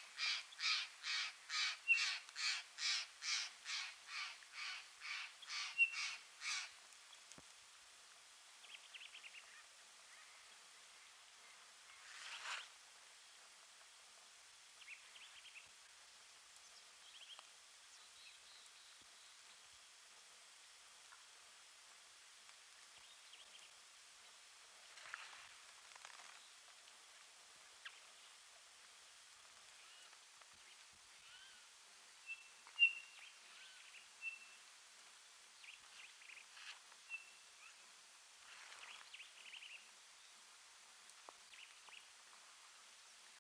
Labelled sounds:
Townsend's Solitaire (Myadestes townsendi)
- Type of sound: call